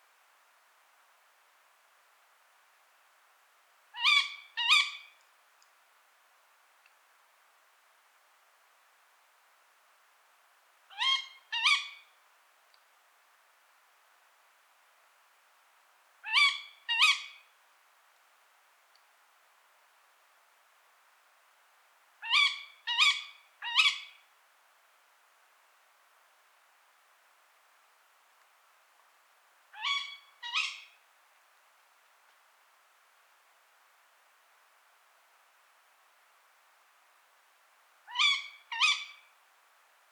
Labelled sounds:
Tawny Owl (Strix aluco)